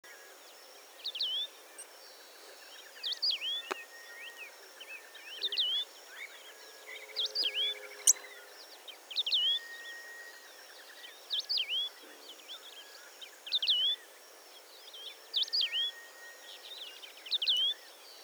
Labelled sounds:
Wedge-tailed Grass Finch (Emberizoides herbicola)
- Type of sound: song
- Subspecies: sphenurus
- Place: Portel, Portel, Pará, Brazil
- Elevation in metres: 10
- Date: 2016-01-18 06:00
- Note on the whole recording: In a campina area near the city of Portel